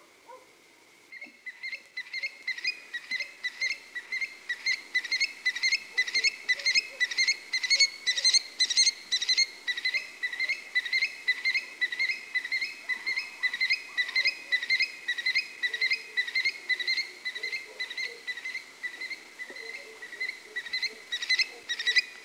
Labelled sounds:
Eurasian Stone-curlew (Burhinus oedicnemus)
- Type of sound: call